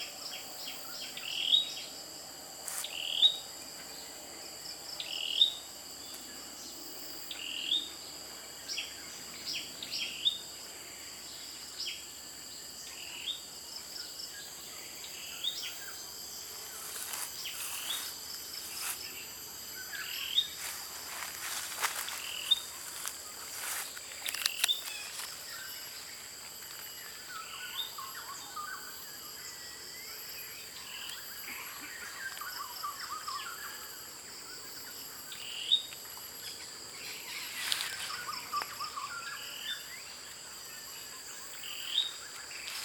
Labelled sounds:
Dark-necked Tailorbird (Orthotomus atrogularis)